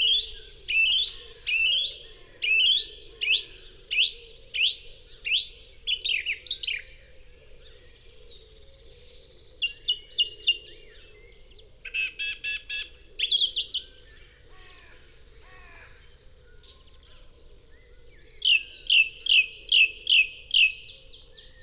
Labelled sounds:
Song Thrush (Turdus philomelos)